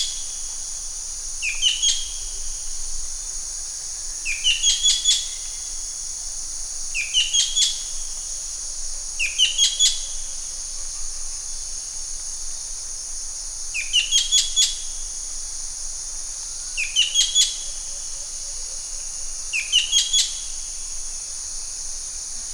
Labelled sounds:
Winchell's Kingfisher (Todiramphus winchelli)
- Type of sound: call